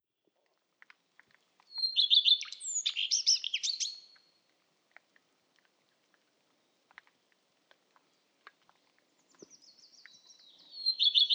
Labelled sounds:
Common Redstart (Phoenicurus phoenicurus)
- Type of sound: song
- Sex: male
- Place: Styggrubba, Vilhelmina Municipality, Västerbottens län, Sweden
- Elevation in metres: 550
- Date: 2022-06-09 10:00